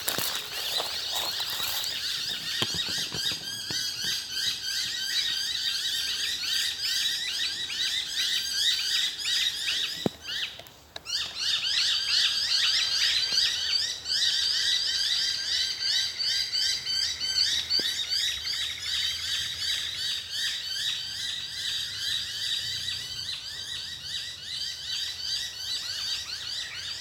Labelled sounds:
Noisy Miner (Manorina melanocephala)
- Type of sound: call